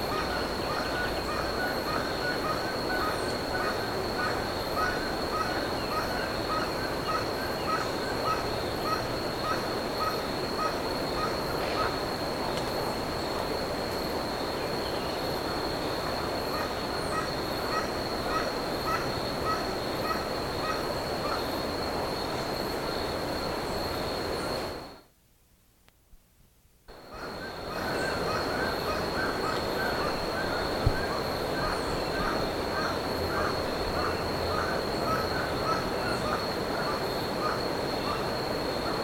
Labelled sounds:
Crimson-rumped Toucanet (Aulacorhynchus haematopygus)